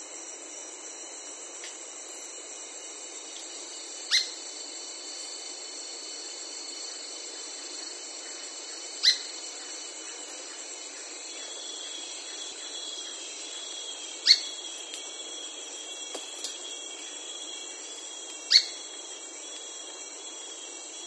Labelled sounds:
Cinnamon-crested Spadebill (Platyrinchus saturatus)
- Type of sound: call